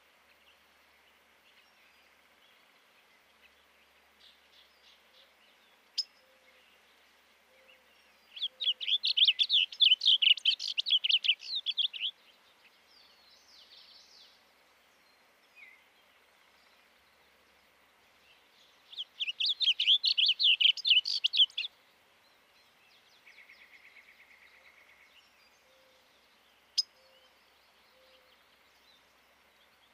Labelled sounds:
Blue Grosbeak (Passerina caerulea)